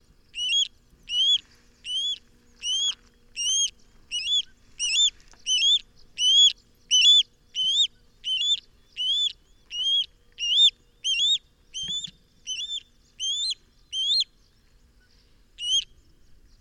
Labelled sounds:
Western Osprey (Pandion haliaetus)
- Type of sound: begging call
- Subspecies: carolinensis
- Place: Topolobampo, Ahome, Sinaloa, Mexico
- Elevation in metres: 0
- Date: 2019-07-12 06:30